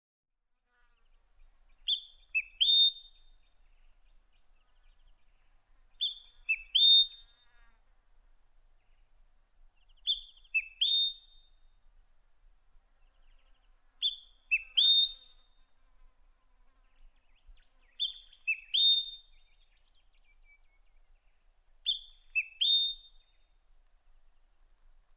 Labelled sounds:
Southern Scrub Robin (Drymodes brunneopygia)
- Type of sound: song
- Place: Ikara-Flinders Ranges National Park, South Australia, Australia
- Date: 2023-10-22 17:00